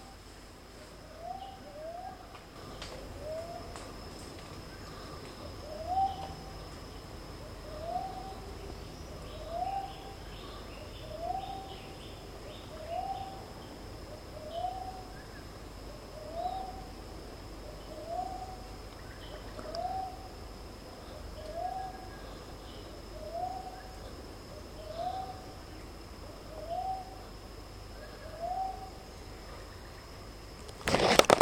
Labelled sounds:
Brown Cuckoo-Dove (Macropygia phasianella)
- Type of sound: call